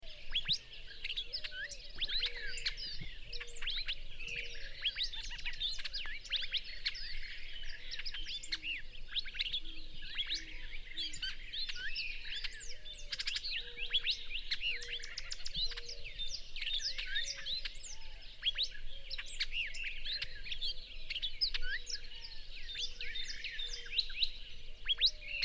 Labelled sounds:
Hooded Oriole (Icterus cucullatus)
- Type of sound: call, dawn song, imitation, mimicry/imitation
- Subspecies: nelsoni
- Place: Portal, Arizona, United States
- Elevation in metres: 1400
- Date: 2020-06-13 04:42